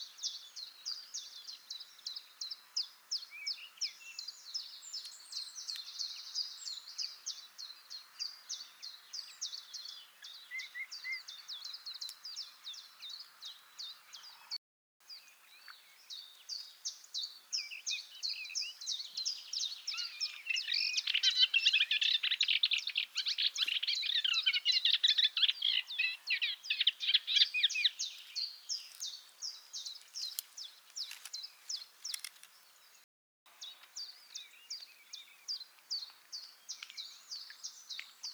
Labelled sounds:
Moustached Warbler (Acrocephalus melanopogon)